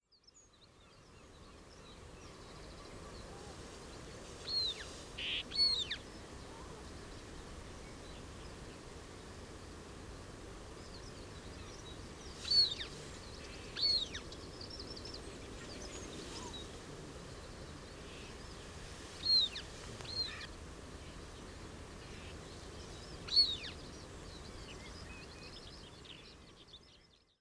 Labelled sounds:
Hen Harrier (Circus cyaneus)
- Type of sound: begging call
- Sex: female
- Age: adult
- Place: Paal 15 (near Den Burg), Texel, Noord-Holland, Netherlands
- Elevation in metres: 10
- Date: 2023-06-07 8:47
- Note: Female making contact calls to the male that was hunting all over the territory